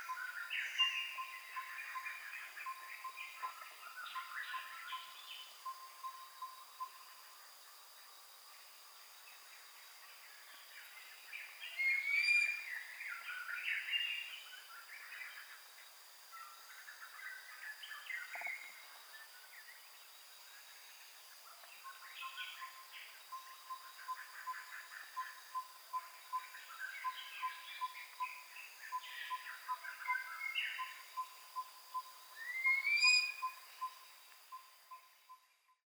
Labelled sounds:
African Harrier-Hawk (Polyboroides typus)
- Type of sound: call